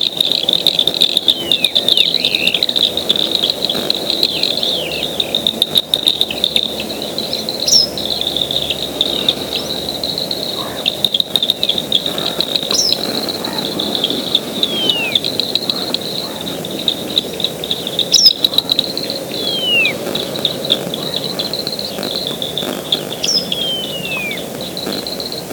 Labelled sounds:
Karoo Long-billed Lark (Certhilauda subcoronata)
- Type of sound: call